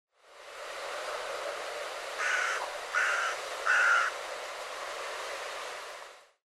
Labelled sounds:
Hooded Crow (Corvus cornix)
- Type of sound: call
- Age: adult
- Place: Karajalari, Kvemo Kartli, Georgia
- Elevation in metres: 360
- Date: 2022-05-14 14:30